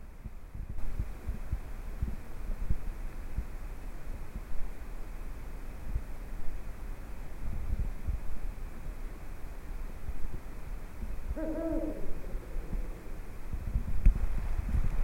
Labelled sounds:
Lesser Horned Owl (Bubo magellanicus)
- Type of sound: song